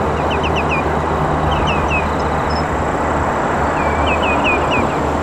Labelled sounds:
Common Greenshank (Tringa nebularia)
- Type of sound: flight call
- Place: Shinon-1-ri Ponds, Taean-gun, Chungcheongnam-do, South Korea
- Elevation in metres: 0
- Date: 2014-10-11 17:25